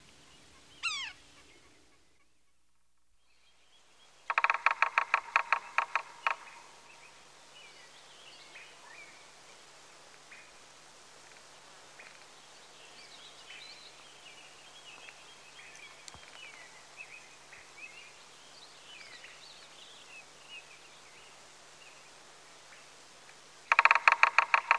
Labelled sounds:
Red-naped Sapsucker (Sphyrapicus nuchalis)
- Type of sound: call, drumming
- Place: Cariboo D (near Williams Lake), Cariboo, British Columbia, Canada
- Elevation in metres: 900
- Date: 1984-06-22 07:00
- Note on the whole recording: /Users/peterward/Desktop/Dynamic mic AKG (D202E1) with Uher 4400 tape deck.pdf On Fox Mountain Road, near to a small marsh